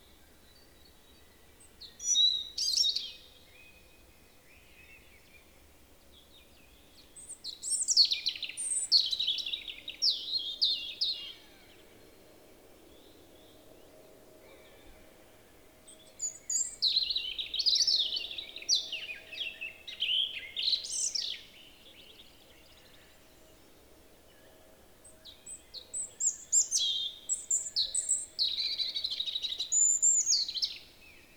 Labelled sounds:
European Robin (Erithacus rubecula)
- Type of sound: song